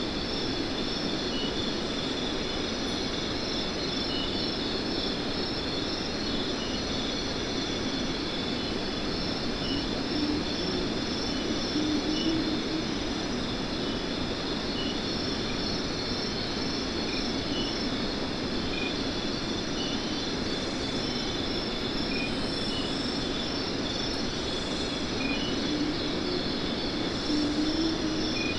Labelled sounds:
Nocturnal Curassow (Nothocrax urumutum)
- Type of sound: song